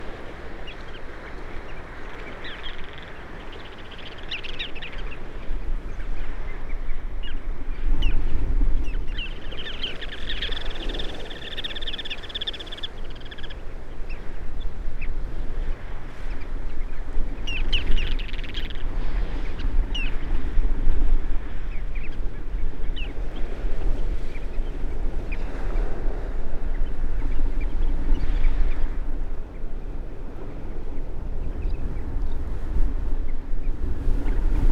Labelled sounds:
Ruddy Turnstone (Arenaria interpres)
- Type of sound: call
- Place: Amble, Northumberland, England, United Kingdom
- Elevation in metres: 0
- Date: 2016-11-16 08:11